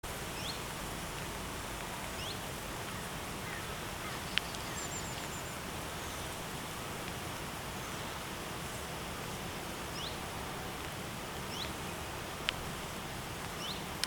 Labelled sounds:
Eurasian Penduline Tit (Remiz pendulinus)
- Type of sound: call
- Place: Casoli, Provincia di Chieti, Abruzzo, Italy
- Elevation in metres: 90
- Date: 2016-11-03 13:30